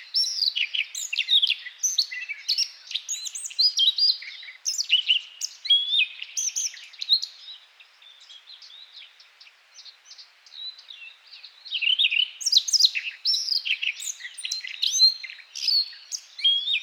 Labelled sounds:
Siberian Rubythroat (Calliope calliope)
- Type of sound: song